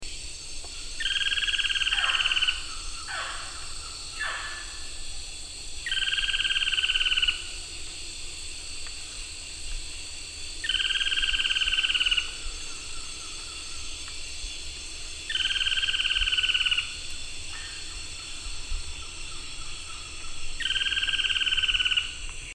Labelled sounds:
Olive-backed Foliage-gleaner (Automolus infuscatus)
- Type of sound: song
- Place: Porto Velho, State of Rondônia, Brazil
- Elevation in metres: 150
- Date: 2015-08-16 09:30